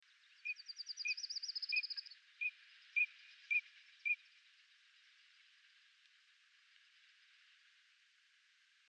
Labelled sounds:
Green-winged Teal (Anas carolinensis)
- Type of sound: flight call
- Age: adult
- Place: Whitewater Draw WA, near McNeal, Cochise Co, Arizona, United States
- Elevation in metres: 1100
- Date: 2020-04-04 07:05
- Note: calls from a flock of 13 birds in flight